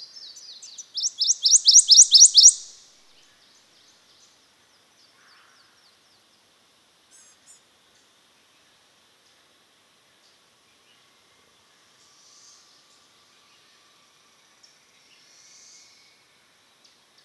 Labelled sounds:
Prothonotary Warbler (Protonotaria citrea)